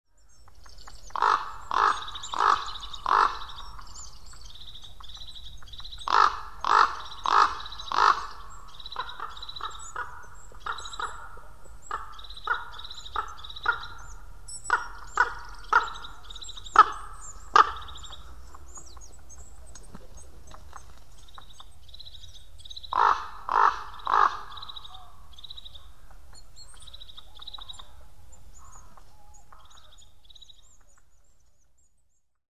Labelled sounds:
Northern Raven (Corvus corax)
- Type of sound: call
- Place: Saunja, Noarootsi Parish, Lääne maakond, Estonia
- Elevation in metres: 0
- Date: 2017-03-11 12:28
- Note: Pair in nesting area Recorded from webcam White-tailed eagle (Merikotkas) Saunja bay, Lääne County, Estonia